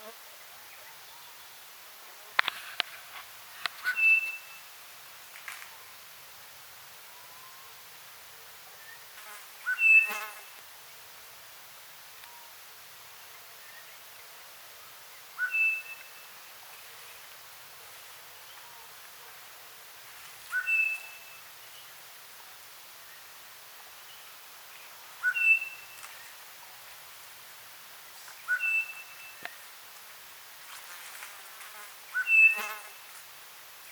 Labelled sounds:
Lafresnaye's Vanga (Xenopirostris xenopirostris)
- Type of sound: call
- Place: Ifaty, Moosa park, Madagascar
- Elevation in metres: 10
- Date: 2018-05-25 11:30
- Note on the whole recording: Natural calls from single individual, perched about 12 meters high in spiny forest tree